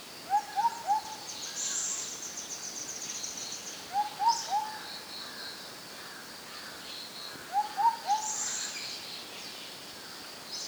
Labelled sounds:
Indian Scimitar Babbler (Pomatorhinus horsfieldii)